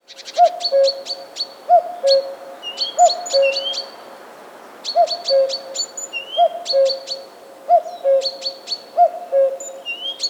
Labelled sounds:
Common Cuckoo (Cuculus canorus)
- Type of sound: song
- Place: Latvakangas, Vaala, Kainuu, Finland
- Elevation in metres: 130
- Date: 2022-05-26 06:41